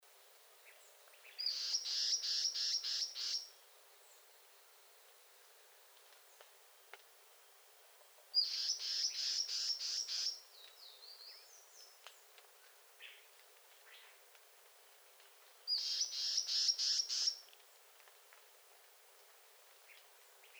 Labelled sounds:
Rufous-tailed Antbird (Drymophila genei)
- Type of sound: song
- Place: Pico da Caledônia, Nova Friburgo, RJ, Brazil
- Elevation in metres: 1800
- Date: 2018-11-03 07:00